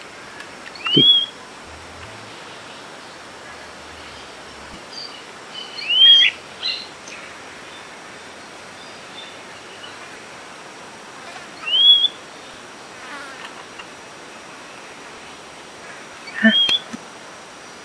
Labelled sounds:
Band-tailed Manakin (Pipra fasciicauda)
- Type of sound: song
- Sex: male
- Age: adult
- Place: Setor Samambaia, mata seca, perto da UFG-Agronomia, Goiânia-Goiás, Brazil
- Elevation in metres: 750
- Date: 2020-10-08 16:42